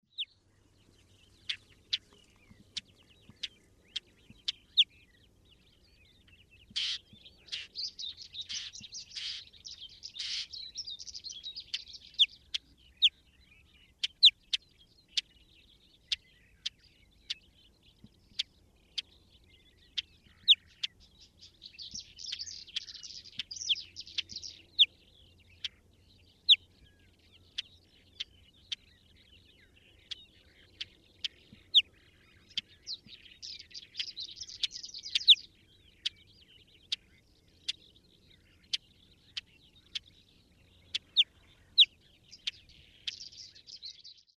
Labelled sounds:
Isabelline Wheatear (Oenanthe isabellina)
- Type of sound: call
- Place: Qalshengel, Taukum Desert, Kazakhstan
- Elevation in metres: 420
- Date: 2022-05-24 06:30